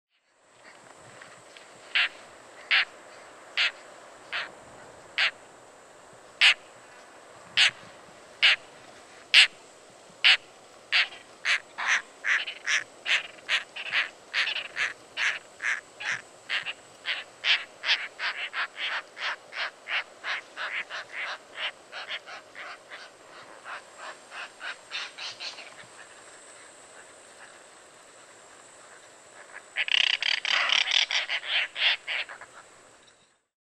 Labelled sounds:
Lilac-breasted Roller (Coracias caudatus)
- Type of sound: call
- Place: Mahango Game reserve, Namibia
- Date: 2016-11-18 9:00
- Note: Calls during display flight